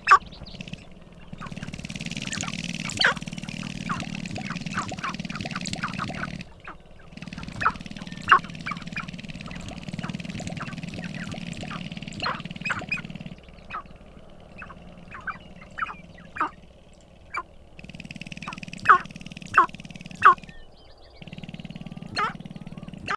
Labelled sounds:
Sharp-tailed Grouse (Tympanuchus phasianellus)